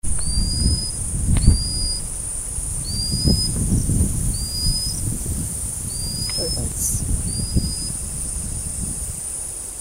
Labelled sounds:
Yellow-billed Kite (Milvus aegyptius)
- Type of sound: call
- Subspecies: parasitus
- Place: Brimsu Reservoir, Ghana
- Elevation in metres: 100
- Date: 2010-03-05
- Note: Three birds circling Brimsu Reservoir